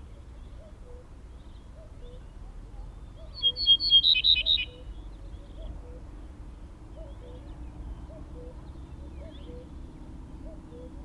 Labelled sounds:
Grey-necked Bunting (Emberiza buchanani)
- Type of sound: song